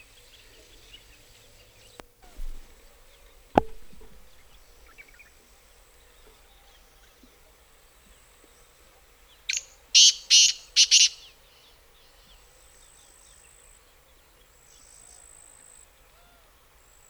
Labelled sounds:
Black Francolin (Francolinus francolinus)
- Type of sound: call